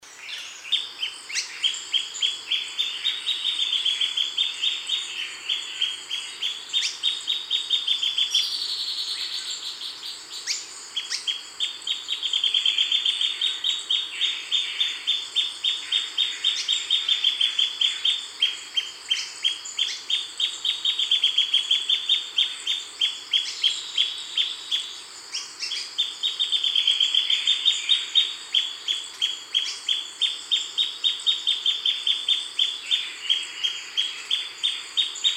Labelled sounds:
Lesser Woodcreeper (Xiphorhynchus fuscus)
- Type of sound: song
- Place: Ubatuba, SP. Fazenda Angelim, Brazil
- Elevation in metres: 30
- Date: 1999-05-06 06:20